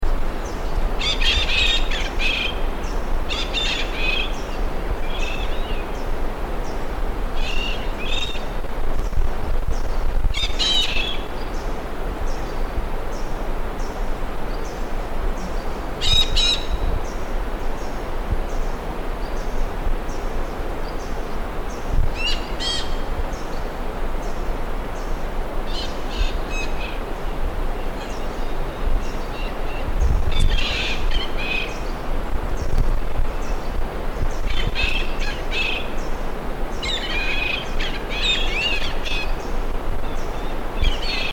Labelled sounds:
Golden-plumed Parakeet (Leptosittaca branickii)
- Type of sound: call
- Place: Cordillera las Lagunillas, Loja, Ecuador
- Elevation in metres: 2200
- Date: 2006-09-07 11:00
- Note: From 4 birds perched